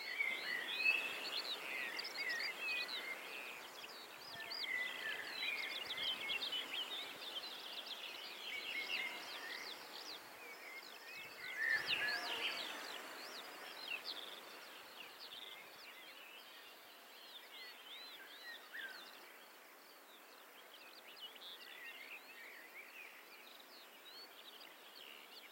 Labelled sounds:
Eurasian Skylark (Alauda arvensis)
- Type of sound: song